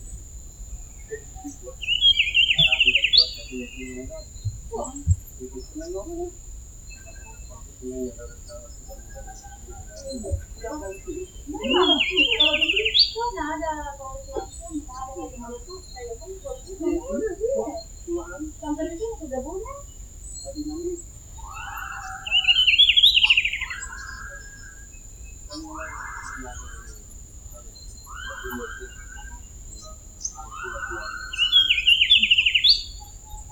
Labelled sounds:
Black-ringed White-eye (Zosterops anomalus)
- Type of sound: song
- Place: Bontoa, Kabupaten Maros, Sulawesi Selatan, Indonesia
- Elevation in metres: 10
- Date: 2017-03-25 06:00
- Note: Noise Reduction/Amplify filters applied